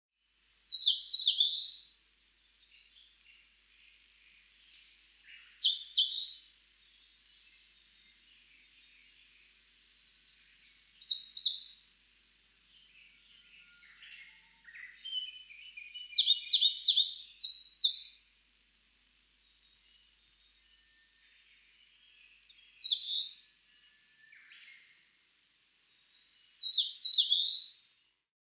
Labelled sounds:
Eastern Crowned Warbler (Phylloscopus coronatus)
- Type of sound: song
- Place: Mount Fuji east side, Japan
- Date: 2015-05-20 11:00